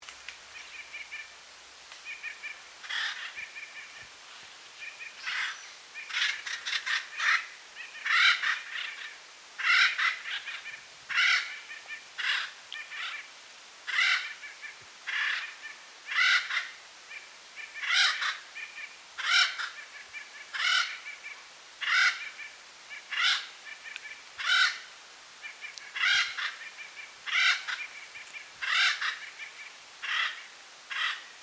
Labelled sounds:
Acorn Woodpecker (Melanerpes formicivorus)
- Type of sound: call
- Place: Madera Canyon, trailhead area, Santa Cruz County, Arizona, United States
- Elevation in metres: 1700
- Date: 2019-07-20 19:00
- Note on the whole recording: About 20m away in oak-juniper-sycamore woodland/riparian, multiple individuals